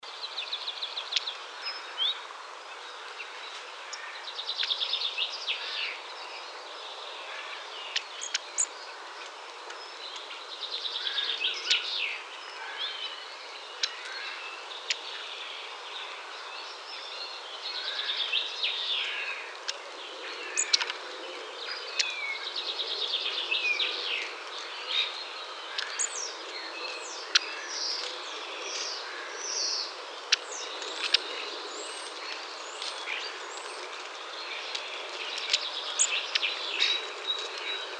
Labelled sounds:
Long-tailed Tit (Aegithalos caudatus)
- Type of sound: call, drumming
- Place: Haaksbergen, Haaksbergen, Overijssel, Netherlands
- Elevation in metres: 30
- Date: 2019-03-19 10:13